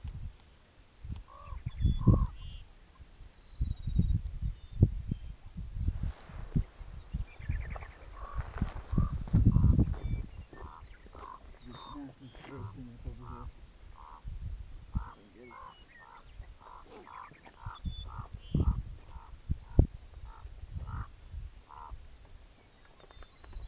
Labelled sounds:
Cassin's Sparrow (Peucaea cassinii)
- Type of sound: song
- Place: Carrizo Canyon Picnic Area entrance road, Pritchett, Baca County, Colorado, United States
- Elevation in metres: 1500
- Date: 2016-05-14 07:00